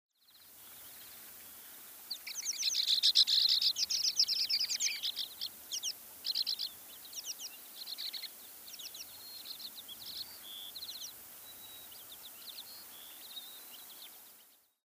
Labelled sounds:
Buff-bellied Pipit (Anthus rubescens)
- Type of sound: call
- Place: Beartooth Pass area, Carbon County, Montana, United States
- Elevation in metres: 3100
- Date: 2015-05-31 07:54
- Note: pair interacting above treeline in alpine tundra